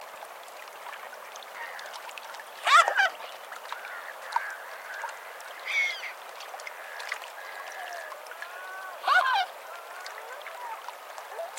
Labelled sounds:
Mute Swan (Cygnus olor)
- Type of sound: call, song
- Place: Chablais de Cudrefin, VD, Switzerland
- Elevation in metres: 420
- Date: 2019-09-23 11:30